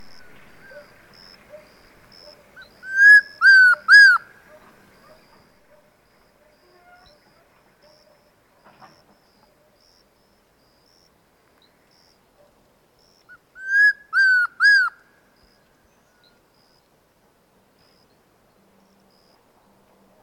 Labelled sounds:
Chestnut-crowned Antpitta (Grallaria ruficapilla)
- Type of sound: song
- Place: Balsas (near Collonce), Chachapoyas, Amazonas, Peru
- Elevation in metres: 2800
- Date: 2016-10-19 17:00